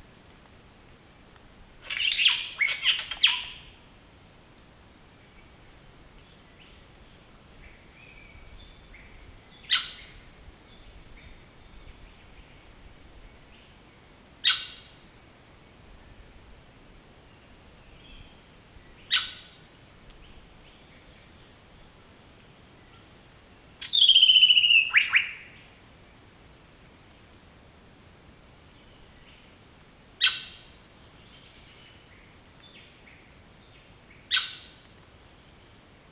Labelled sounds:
Tooth-billed Bowerbird (Scenopoeetes dentirostris)
- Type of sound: song